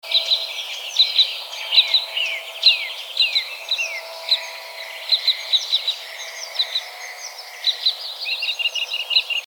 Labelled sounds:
Red Crossbill (Loxia curvirostra)
- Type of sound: flight call
- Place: h Germany Augsburg, Siebentischwald, (Maglaue)
- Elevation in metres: 501
- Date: 2012-05-06 7:00